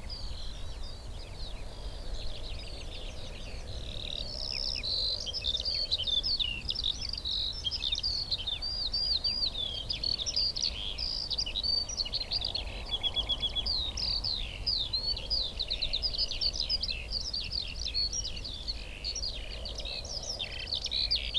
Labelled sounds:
Eurasian Skylark (Alauda arvensis)
- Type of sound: song